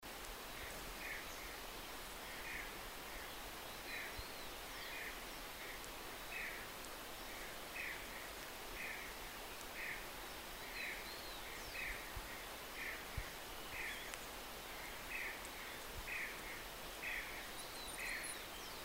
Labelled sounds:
Tawny-breasted Tinamou (Nothocercus julius)
- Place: Urrao. Antioquia, Colombia
- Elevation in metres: 200
- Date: 2011-02-07 7:50